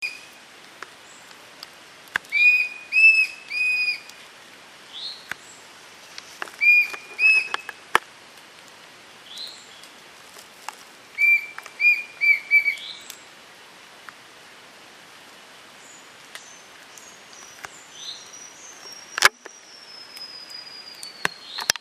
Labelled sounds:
Pavonine Cuckoo (Dromococcyx pavoninus)
- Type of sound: call, song
- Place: Jundiaí, SP. Serra do Japi, Brazil
- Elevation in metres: 950
- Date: 2015-06-05 08:00
- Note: ID 100% certainty; no filtering; forest border